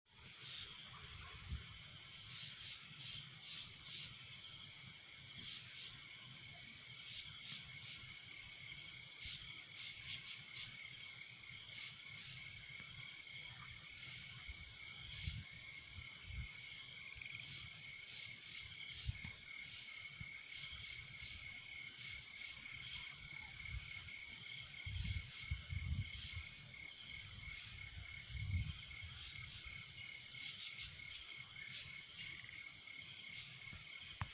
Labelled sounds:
White-eyed Slaty Flycatcher (Melaenornis fischeri)
- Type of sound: call
- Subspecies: fischeri
- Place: Mandegee farm, oloitoktok, Kenya
- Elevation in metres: 1500
- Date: 2020-09-04 18:46
- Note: a bird hawking insects at the forest edge